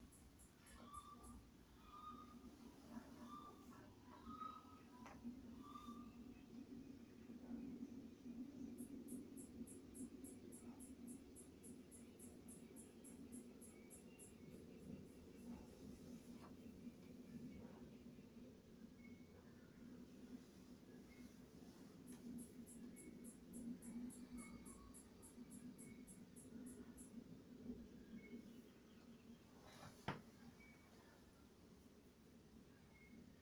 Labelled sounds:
Channel-billed Cuckoo (Scythrops novaehollandiae)
- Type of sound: call, flight call, song
- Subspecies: novaehollandiae
- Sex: male
- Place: Faulconbridge, Blue Mountains City Council, New South Wales, Australia
- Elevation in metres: 480
- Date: 2018-11-21 09:03
- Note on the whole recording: Specimen species is only heard at the start